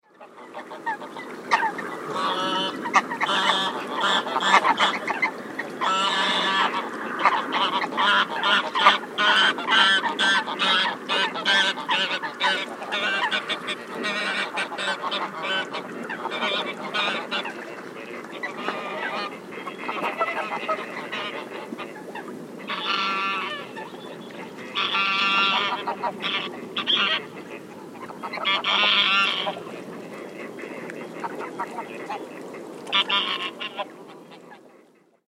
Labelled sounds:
Greylag Goose (Anser anser)
- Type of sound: call
- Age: adult
- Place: Observatorio de Revellinos, Villafáfila, Zamora, Spain
- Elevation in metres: 700
- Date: 2023-02-17 13:30